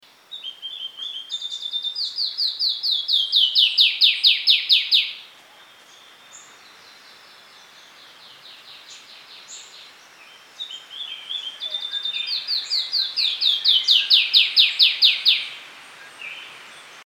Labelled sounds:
Buff-rumped Warbler (Myiothlypis fulvicauda)
- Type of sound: call, song
- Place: Arenal Volcano NP (Peninsula sector), Alajuela, Costa Rica
- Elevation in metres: 600
- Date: 2019-02-03